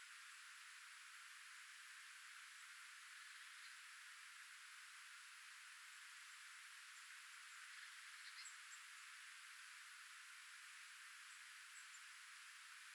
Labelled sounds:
Marsh Tit (Poecile palustris)
- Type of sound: alarm call